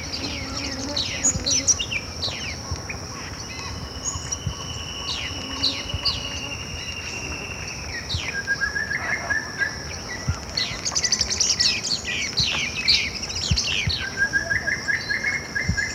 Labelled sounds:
Three-striped Flycatcher (Conopias trivirgatus)
- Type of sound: call